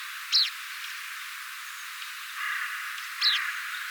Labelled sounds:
Richard's Pipit (Anthus richardi)
- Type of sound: call
- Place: Baikal Ringing Station, Tankhoy, Irkutsk, Russian Federation
- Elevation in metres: 440
- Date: 2018-05-24 06:04